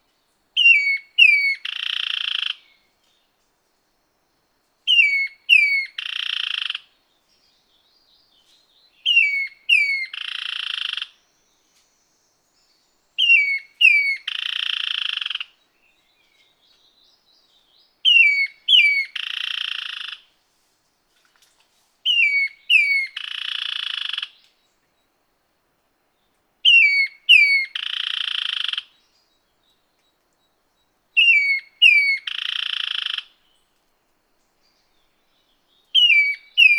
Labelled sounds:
Eastern Woodhaunter (Automolus subulatus)
- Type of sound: song